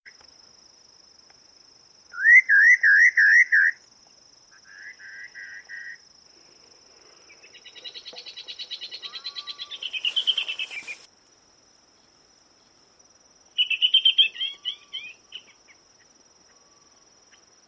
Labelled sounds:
Black-breasted Parrotbill (Paradoxornis flavirostris)
- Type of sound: call, song
- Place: Siang Valley, India
- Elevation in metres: 160
- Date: 2015-11-16 08:00